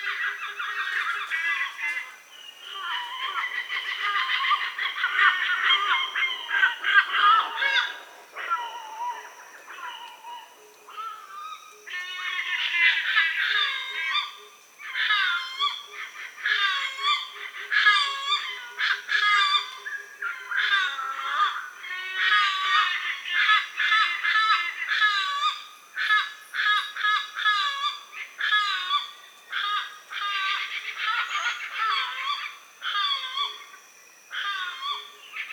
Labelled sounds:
Yellow-casqued Hornbill (Ceratogymna elata)